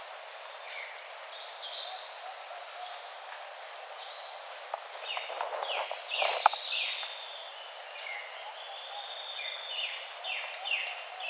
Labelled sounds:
Eye-ringed Flatbill (Rhynchocyclus brevirostris)
- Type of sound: call, song
- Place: Parque Nacional Corcovado (near Pavo), Provincia de Puntarenas, Costa Rica
- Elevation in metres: 30
- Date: 2022-04-28 09:30